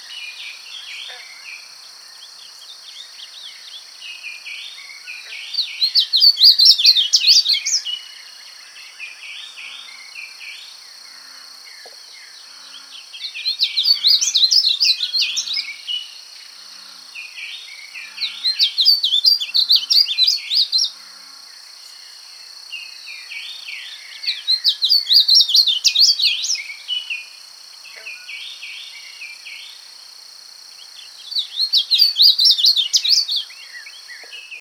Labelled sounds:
Painted Bunting (Passerina ciris)
- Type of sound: song